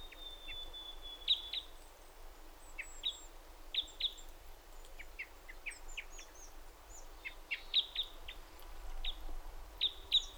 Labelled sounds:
Red Crossbill (Loxia curvirostra)